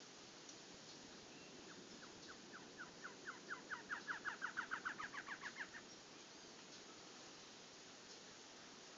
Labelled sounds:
Citreoline Trogon (Trogon citreolus)
- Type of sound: song
- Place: Camino al Cocodrilario, San Blas, Nayarit, Mexico
- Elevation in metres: 0
- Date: 2015-03-15 12:02